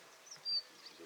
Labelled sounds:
Common Chiffchaff (Phylloscopus collybita)
- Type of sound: call
- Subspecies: tristis
- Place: Zereg, Khovd, Mongolia
- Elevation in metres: 1100
- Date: 2022-09-04 08:30